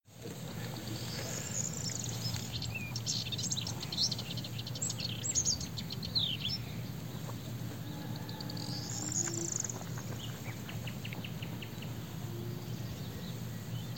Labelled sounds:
Sardinian Warbler (Curruca melanocephala)
- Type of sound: song
- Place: Cuenca Alta del Manzanares (near Miraflores de la Sierra), Madrid, Comunidad de Madrid, Spain
- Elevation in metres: 1000
- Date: 2020-05-17 9:03